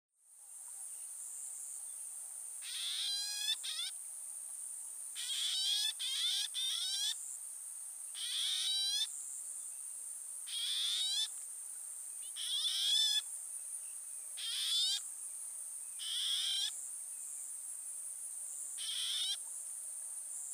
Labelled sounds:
Loggerhead Shrike (Lanius ludovicianus)
- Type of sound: call, flight call
- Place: River Lakes Conservation Area near Viera, Brevard Co, Florida, United States
- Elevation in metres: 0
- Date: 2015-09-12 09:14
- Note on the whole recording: perched on sign, called a few times in flight at end, last call on far fence, ranch grasslands